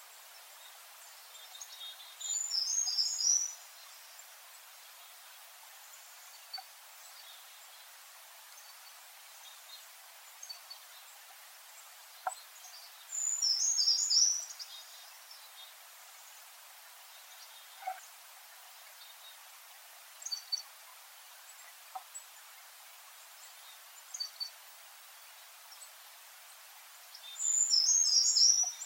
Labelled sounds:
Brown Creeper (Certhia americana)
- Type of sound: song